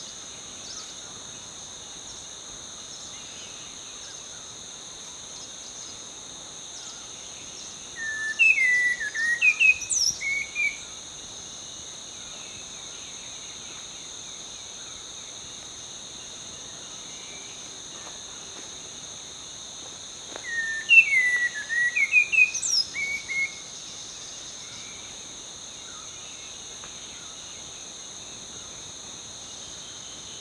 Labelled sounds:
Spot-winged Thrush (Geokichla spiloptera)
- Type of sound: song